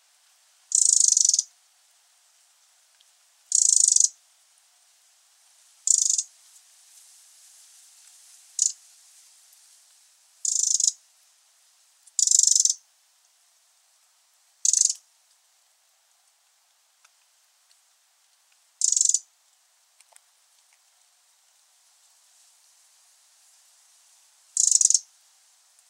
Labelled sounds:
Eurasian Wren (Troglodytes troglodytes)